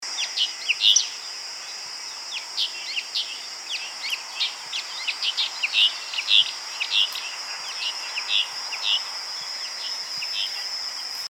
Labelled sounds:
Senegal Batis (Batis senegalensis)
- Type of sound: call
- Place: Shai Hills Reserve, Ghana
- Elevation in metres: 80
- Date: 2016-04-19